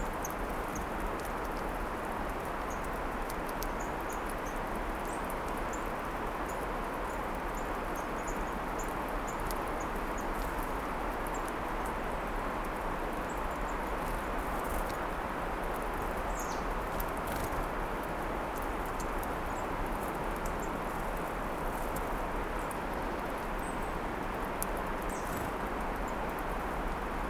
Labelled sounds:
Marsh Tit (Poecile palustris)
- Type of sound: call